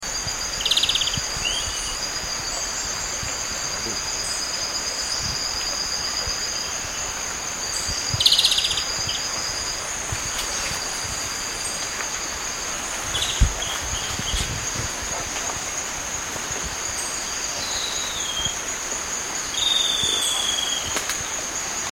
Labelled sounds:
Sapayoa (Sapayoa aenigma)
- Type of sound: call
- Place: Burbayar Lodge, Nusagandi, Panama
- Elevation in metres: 400
- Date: 2008-02-24 09:15